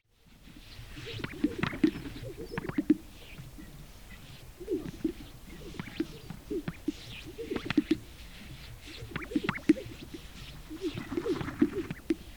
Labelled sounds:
Sage Grouse (Centrocercus urophasianus)
- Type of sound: song
- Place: Grouse lek, Jackson County, Colorado, United States
- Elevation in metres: 2600
- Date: 2016-04-21 05:48